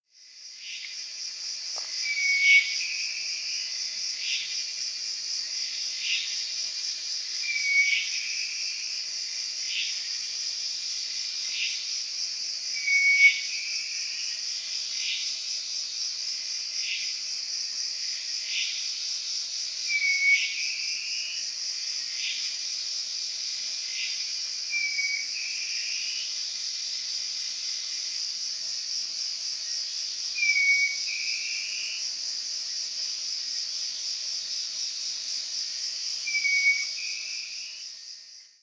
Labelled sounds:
Marbled Wren-Babbler (Turdinus marmoratus)
- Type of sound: song
- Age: adult
- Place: Raub District (near Bukit Fraser), Pahang, Malaysia
- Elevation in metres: 1000
- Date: 2019-04-01 11:02